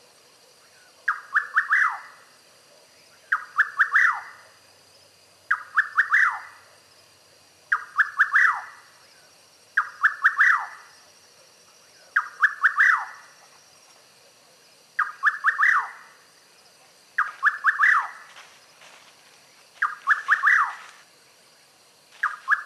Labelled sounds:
Rufous Nightjar (Antrostomus rufus)
- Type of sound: song